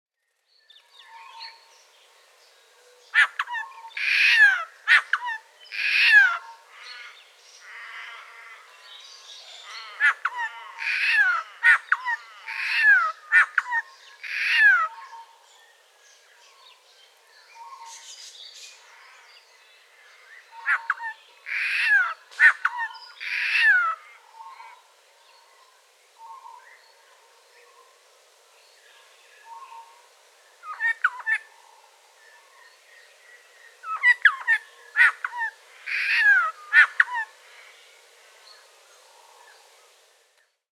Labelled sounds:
Little Friarbird (Philemon citreogularis)
- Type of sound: song
- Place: Nyngan, Bogan Shire Council, New South Wales, Australia
- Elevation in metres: 170
- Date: 2020-09-03 07:00